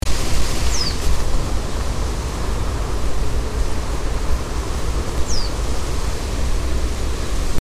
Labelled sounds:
Common Reed Bunting (Emberiza schoeniclus)
- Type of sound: call
- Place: Iseo, Provincia di Brescia, Lombardia, Italy
- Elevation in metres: 190
- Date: 2016-02-29 12:47